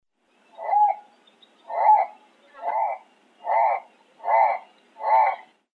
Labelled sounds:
Schalow's Turaco (Tauraco schalowi)
- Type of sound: song
- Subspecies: schalowi
- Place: near Choma, Zambia
- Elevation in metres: 1000
- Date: 2009-01-31